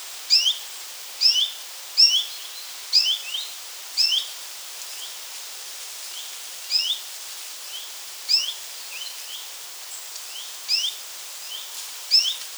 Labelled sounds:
Common Chiffchaff (Phylloscopus collybita)